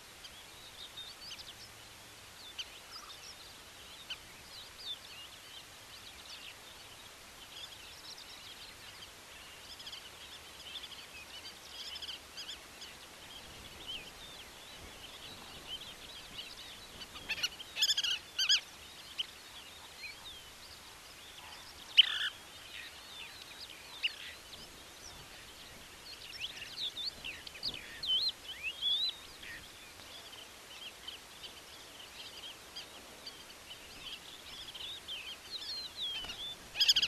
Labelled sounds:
Collared Pratincole (Glareola pratincola)